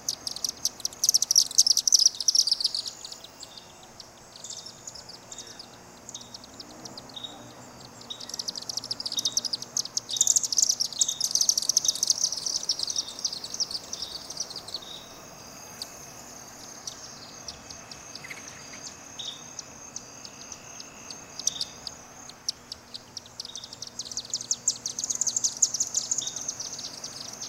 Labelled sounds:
Chimney Swift (Chaetura pelagica)
- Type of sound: call